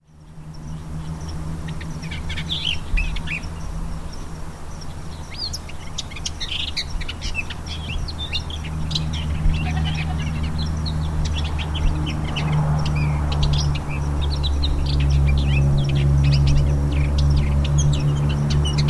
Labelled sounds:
Lesser Whitethroat (Curruca curruca)
- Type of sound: song
- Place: Al Batinah North Governorate, Oman
- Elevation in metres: 480
- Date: 2014-10-03 07:30
- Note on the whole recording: Song (or subsong) - given by a bird close by in a small Zizyphus tree. Same bird as XC199104. There is some doubt as to which taxa of Lesser Whitethroat winters in Oman and the UAE in large numbers; they are currently believed to be, on the whole, halimodendri rather than (as was formerly thought) minula